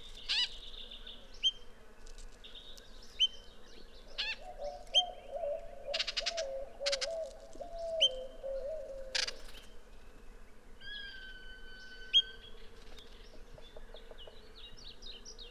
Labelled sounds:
Streak-backed Oriole (Icterus pustulatus)
- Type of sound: call